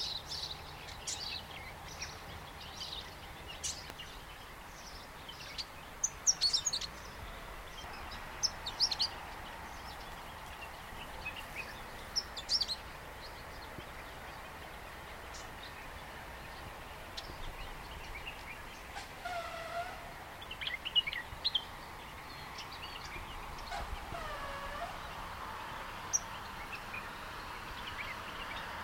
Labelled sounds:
Plain Leaf Warbler (Phylloscopus neglectus)
- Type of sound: song